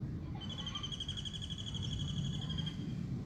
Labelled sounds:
Common Flameback (Dinopium javanense)
- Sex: male
- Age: adult, uncertain
- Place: Bef Carlton Ave (near Singapore), Singapore
- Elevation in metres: 20
- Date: 2020-05-13 18:00
- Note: Bird stopped on a tree (species unknown, height around 5m) next to the street; it was about 4.6m above the ground. Vocalizations were made while stationary on the tree. Male bird as identified by the red crown. May be adult, seemed quite large. Weather was clear, slight cloud coverage, evening sunshine (sunset was at 19.06)